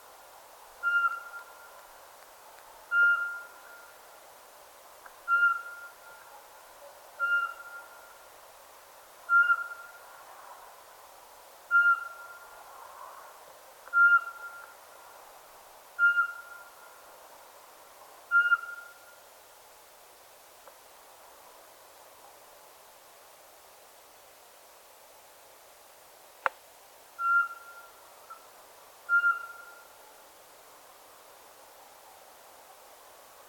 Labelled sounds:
Eurasian Pygmy Owl (Glaucidium passerinum)
- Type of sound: song